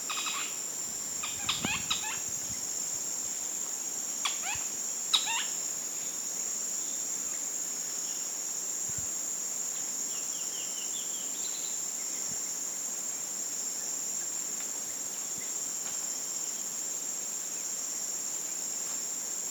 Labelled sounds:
Olive-backed Foliage-gleaner (Automolus infuscatus)
- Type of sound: call